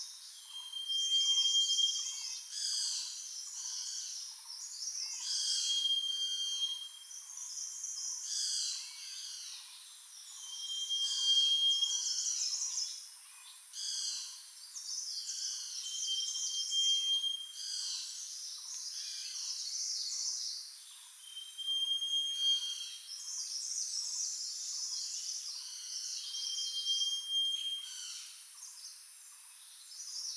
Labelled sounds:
Green Cochoa (Cochoa viridis)
- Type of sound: song